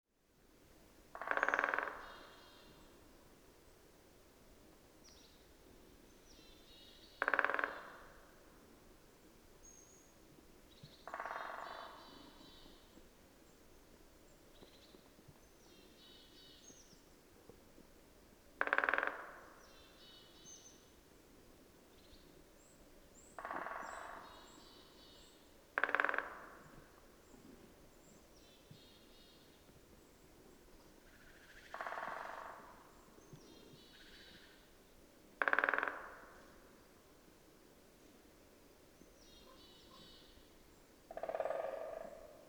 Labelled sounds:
Great Spotted Woodpecker (Dendrocopos major)
- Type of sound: drumming
- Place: Tivedens National Park, Västergötland, Sweden
- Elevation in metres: 170
- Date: 2017-03-11 06:55
- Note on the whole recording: two birds